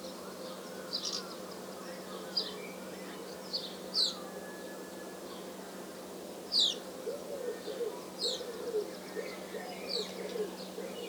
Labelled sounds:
Common House Martin (Delichon urbicum)
- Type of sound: call, flight call
- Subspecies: urbicum
- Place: Knott End-on-Sea, Fylde, Lancashire, England, United Kingdom
- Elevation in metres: 0
- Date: 2020-05-20 05:50